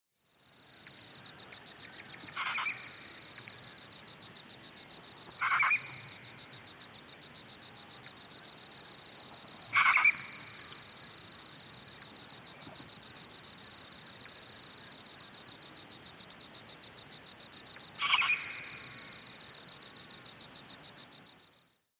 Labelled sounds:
Major Mitchell's Cockatoo (Lophochroa leadbeateri)
- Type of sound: call
- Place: White Cliffs, Central Darling Shire Council, New South Wales, Australia
- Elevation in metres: 160
- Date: 2019-08-24 18:00